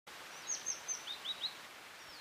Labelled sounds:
Great Tit (Parus major)
- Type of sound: call
- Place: ruta del agua, guillena, sevilla, andalucía, Spain
- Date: 2015-10-04
- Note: El paraje es un bosque mediterráneo con pinos, quercíneas y matorral variado con suelo montañoso y agreste. Cerca hay un río y un pantano y un túnel de una vía de tren avandonada